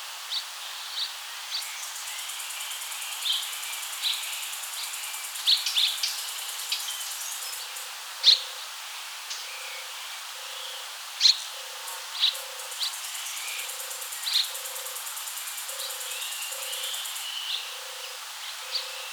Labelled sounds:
Red-rumped Swallow (Cecropis daurica)